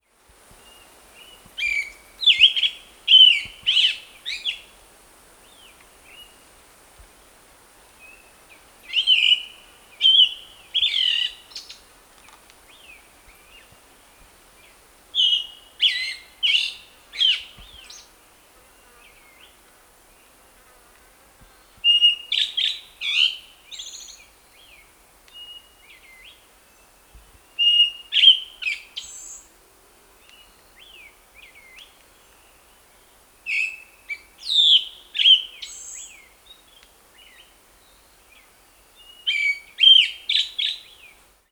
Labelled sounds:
Austral Thrush (Turdus falcklandii)
- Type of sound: song
- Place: Rangue, Maipo, Región Metropolitana, Chile
- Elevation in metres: 420
- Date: 2016-12-12 16:30